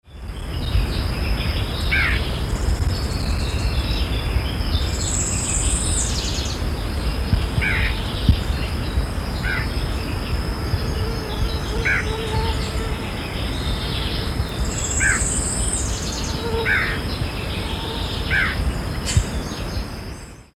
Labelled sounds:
Variable Antshrike (Thamnophilus caerulescens)
- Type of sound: call, 'arr' call
- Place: Argentina Jujuy: PN Calilegua: Aguas Negras, Argentina
- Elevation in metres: 600
- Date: 2000-02-24 09:00